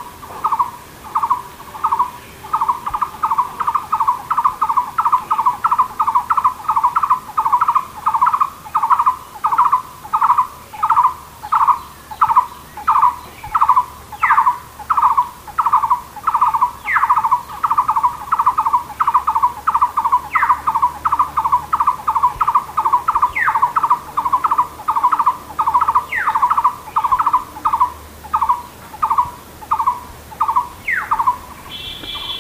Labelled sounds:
Blue-throated Barbet (Psilopogon asiaticus)
- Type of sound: call